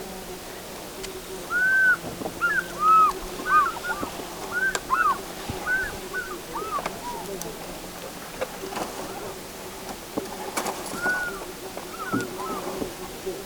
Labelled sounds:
African Fish Eagle (Haliaeetus vocifer)
- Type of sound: call
- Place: Kilombero river (sailing on the river), near Ifakara bridge, Ulanga, Morogoro Region, Tanzania
- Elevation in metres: 245
- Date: 2019-07-25 14:25